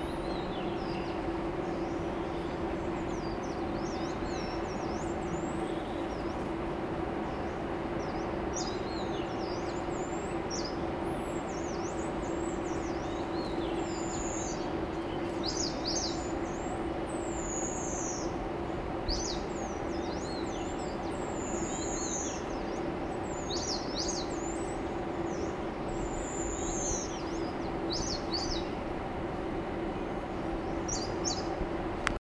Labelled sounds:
Hume's Leaf Warbler (Phylloscopus humei)